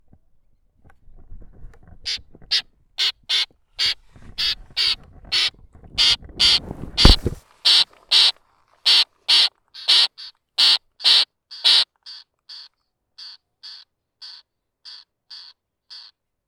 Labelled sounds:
Wilson's Storm Petrel (Oceanites oceanicus)
- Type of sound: song
- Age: adult
- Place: Mayes island, France
- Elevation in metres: 20
- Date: 2022-01-12 00:00